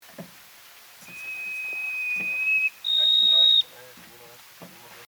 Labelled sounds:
Paramo Seedeater (Catamenia homochroa)
- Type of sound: song
- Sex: male
- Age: adult
- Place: San Lorenzo Ridge, Santa Marta Mountains, Colombia
- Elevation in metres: 2600
- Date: 2019-10-19 06:30
- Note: About 10m away in elfin forest. Same individual as XC511463